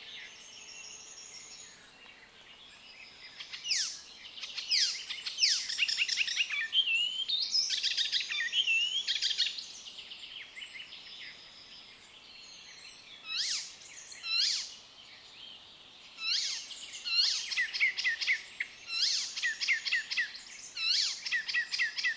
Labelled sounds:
Icterine Warbler (Hippolais icterina)
- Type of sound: song